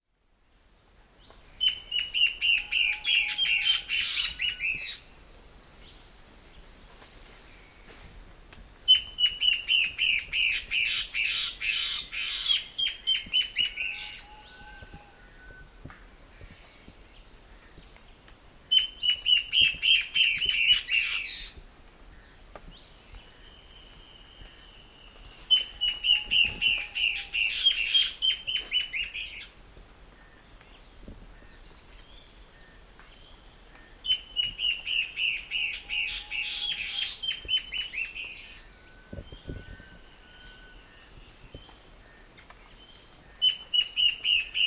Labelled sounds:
Peruvian Warbling Antbird (Hypocnemis peruviana)
- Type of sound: call
- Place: Napo: 'Gareno (Guaponi) Lodge', Ecuador
- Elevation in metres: 360
- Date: 2016-07-07 16:00